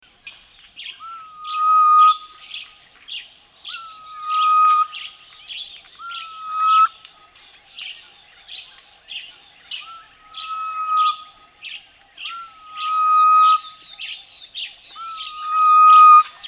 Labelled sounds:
Grey-headed Bushshrike (Malaconotus blanchoti)
- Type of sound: song
- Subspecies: catharoxanthus
- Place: Gambela, Dembidolo Road, Ethiopia
- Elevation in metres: 550
- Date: 2014-12-17 08:45
- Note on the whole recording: song from a single bird moving at mid-level along the disturbed edge of dense dry forest